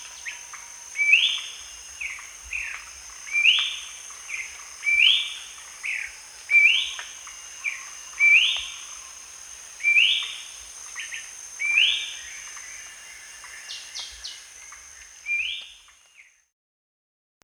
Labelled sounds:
Ferruginous Babbler (Pellorneum bicolor)
- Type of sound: song